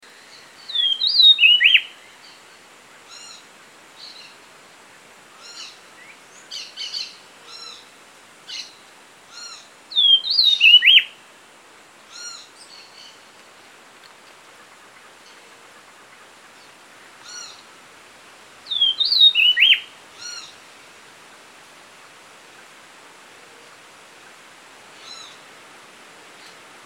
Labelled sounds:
Spot-breasted Wren (Pheugopedius maculipectus)
- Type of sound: song
- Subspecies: petersi
- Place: Caño Negro Wildlife Refuge (riparian forest), Alajuela, Costa Rica
- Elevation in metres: 40
- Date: 2019-02-04